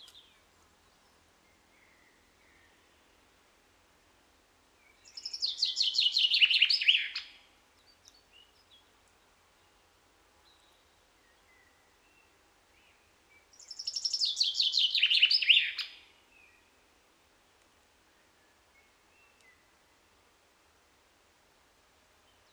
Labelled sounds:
Common Chaffinch (Fringilla coelebs)
- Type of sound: song